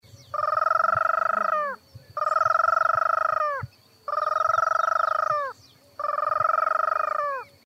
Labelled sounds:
Ash-throated Crake (Mustelirallus albicollis)
- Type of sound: call
- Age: adult
- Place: Córrego Bebedouro, Patrocínio, Minas Gerais state, Brazil
- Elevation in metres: 1000
- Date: 2022-03-27 07:30